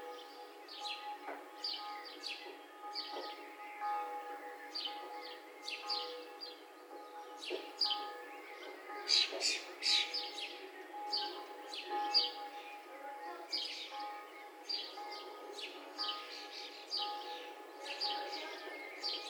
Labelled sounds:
House Sparrow (Passer domesticus)